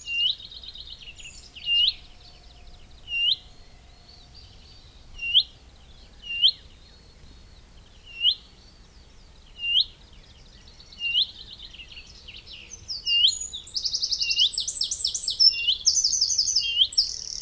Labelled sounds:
Willow Warbler (Phylloscopus trochilus)